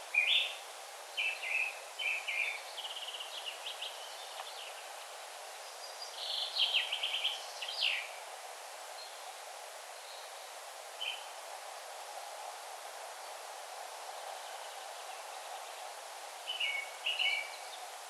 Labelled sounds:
Song Thrush (Turdus philomelos)
- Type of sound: song